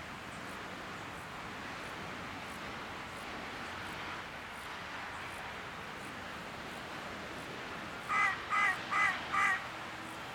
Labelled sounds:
Carrion Crow (Corvus corone)
- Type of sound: call